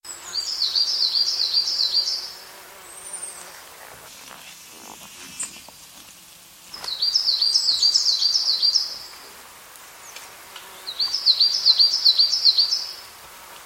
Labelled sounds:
Coal Tit (Periparus ater)
- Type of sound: song
- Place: Djurönäset, Värmdö, Stockholm County, Sweden
- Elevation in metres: 20
- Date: 2014-07-22 05:00
- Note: Zoom H6 intern mics, mixed forest